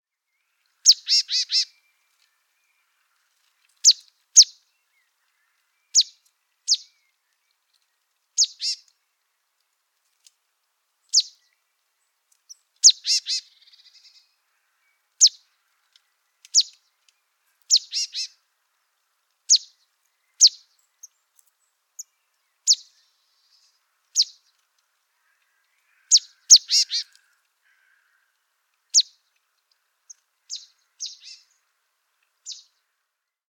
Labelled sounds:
Marsh Tit (Poecile palustris)
- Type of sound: song
- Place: Håa, Levanger, Nord-Trøndelag, Norway
- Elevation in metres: 10
- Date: 2022-03-21 17:00